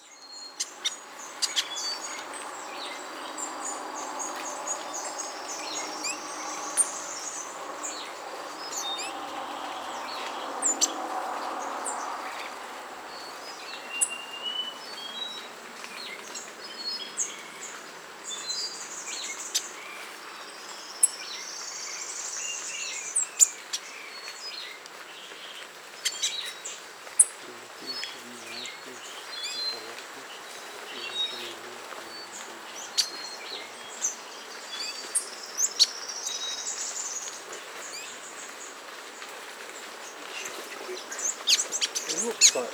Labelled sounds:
Metallic-green Tanager (Tangara labradorides)
- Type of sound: call
- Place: ECOAN Lodge, Abra Patricia, Peru
- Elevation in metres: 2300
- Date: 2022-11-15 10:30